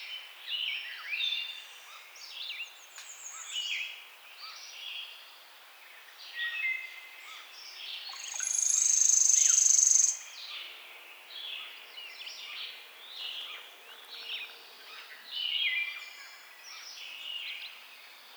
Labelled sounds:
Worm-eating Warbler (Helmitheros vermivorum)
- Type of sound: song